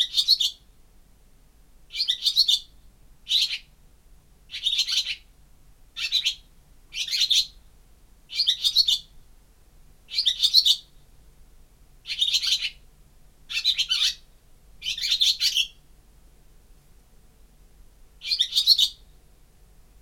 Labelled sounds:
Barn Swallow (Hirundo rustica)
- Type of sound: call